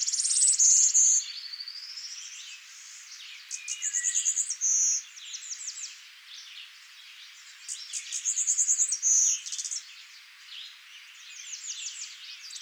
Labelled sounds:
Golden-winged Warbler (Vermivora chrysoptera)